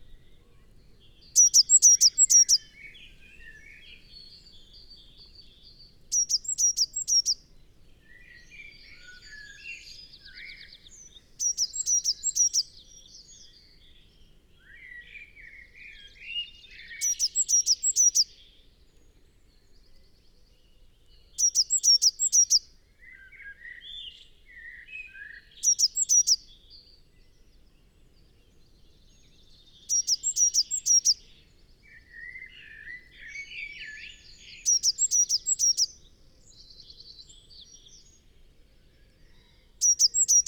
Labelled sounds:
Eurasian Blue Tit (Cyanistes caeruleus)
- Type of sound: song